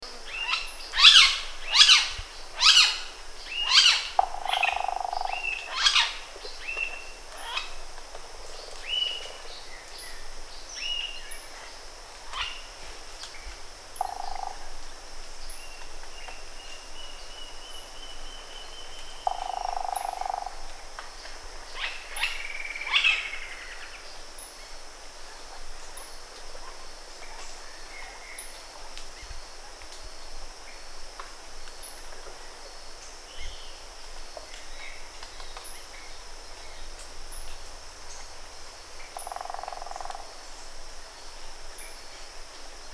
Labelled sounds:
Ochre-backed Woodpecker (Celeus ochraceus)
- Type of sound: chamado/tamborilar
- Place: PN Sete Cidades, Brasileira-PI, Piauí, Brazil
- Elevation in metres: 190
- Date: 2014-07-13 07:00
- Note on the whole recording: habitat:Cerrado; recorder:Sony PCM-M10; microphone:Sennheiser ME-066; weather:Ensolarado